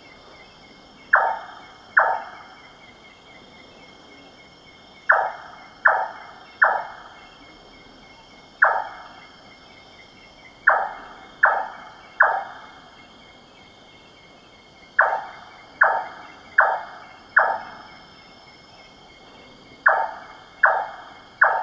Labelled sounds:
Large-tailed Nightjar (Caprimulgus macrurus)
- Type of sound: song